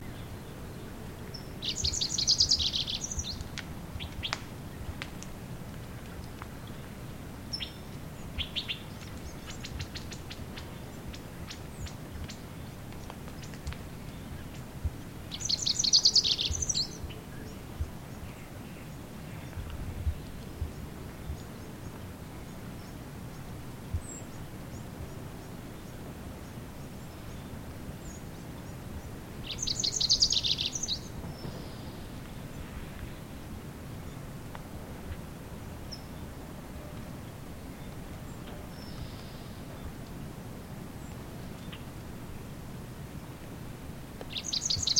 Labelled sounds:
Rufous-crowned Sparrow (Aimophila ruficeps)
- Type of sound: song
- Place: Rubio Canyon, Altadena, San Gabriel Mountains, Los Angeles County, California, United States
- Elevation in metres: 550
- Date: 2017-02-02 07:54